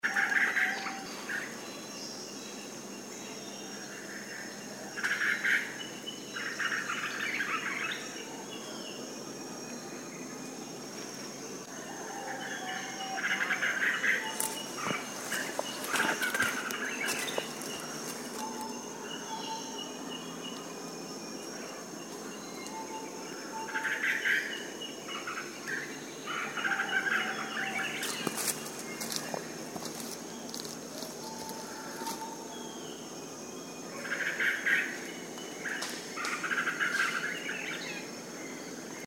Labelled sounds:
Little Greenbul (Eurillas virens)
- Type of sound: song
- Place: Jozani, Kati, Unguja South Region, Tanzania
- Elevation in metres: 10
- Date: 2019-10-02 07:30